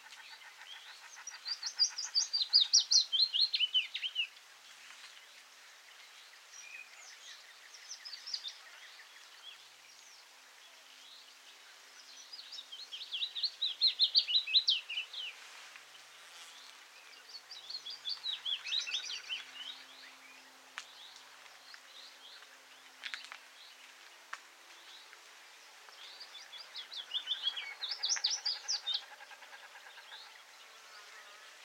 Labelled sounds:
Willow Warbler (Phylloscopus trochilus)
- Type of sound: song